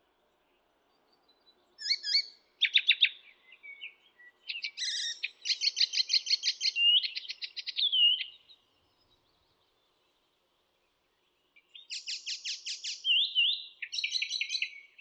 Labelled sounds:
Icterine Warbler (Hippolais icterina)
- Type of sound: song